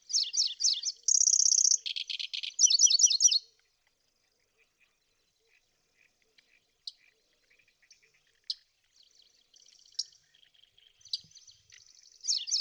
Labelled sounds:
Pallas's Grasshopper Warbler (Helopsaltes certhiola)
- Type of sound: song